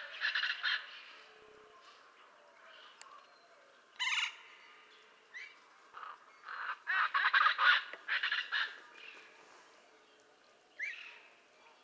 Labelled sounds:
Rufous-bellied Chachalaca (Ortalis wagleri)
- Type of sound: song